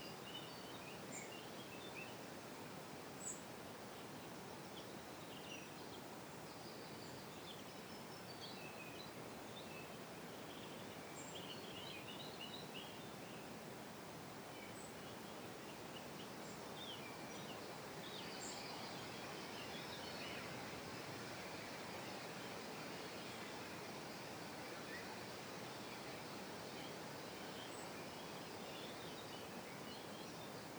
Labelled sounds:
Spotted Flycatcher (Muscicapa striata)
- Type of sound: call